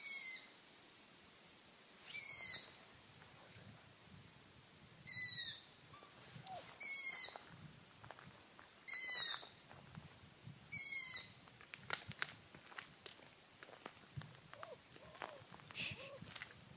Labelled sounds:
Long-eared Owl (Asio otus)
- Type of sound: begging call